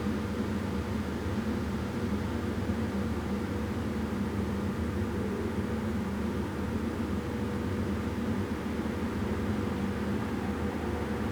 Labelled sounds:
Eurasian Eagle-Owl (Bubo bubo)
- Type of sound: song